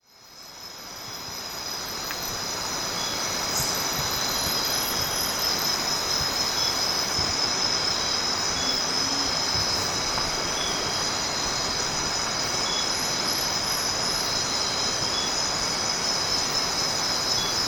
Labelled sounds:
Nocturnal Curassow (Nothocrax urumutum)
- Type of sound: song
- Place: Cabaña Kawari, quebrada Piskuyaco. Miraflor (Cauca), Colombia
- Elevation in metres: 700
- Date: 2019-05-04 03:00
- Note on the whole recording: Un individuo vocalizando al interior de bosque, hacia las 3:00 AM